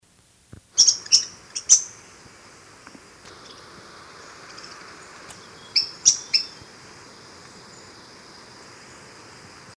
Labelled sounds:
Montane Foliage-gleaner (Anabacerthia striaticollis)
- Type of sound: call
- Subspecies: montana
- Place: Napo: Cord. de los Guacamayos (1700-1800 m), Ecuador
- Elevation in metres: 1700
- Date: 1994-01-07 17:00